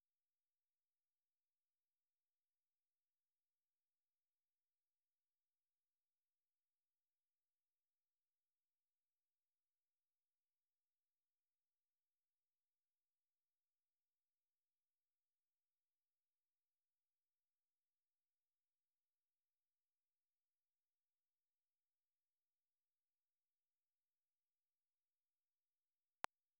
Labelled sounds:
Rufous-eared Brushfinch (Atlapetes rufigenis)